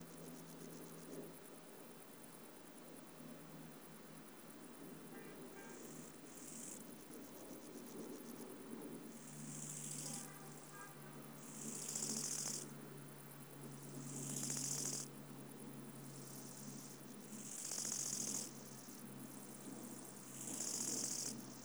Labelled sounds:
Eisentraut's Bow-winged Grasshopper (Chorthippus eisentrauti)
- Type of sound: calling song
- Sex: male
- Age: adult
- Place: Lombardia, Bergamo, Passo di Vivione, Italy
- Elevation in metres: 1700
- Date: 1992-08-15
- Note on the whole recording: Filename: 0535.wav; light: sunshine; tape: Sony UX-S90; tape no.: SO1/92:140-175; filter: microphone filter below 100 Hz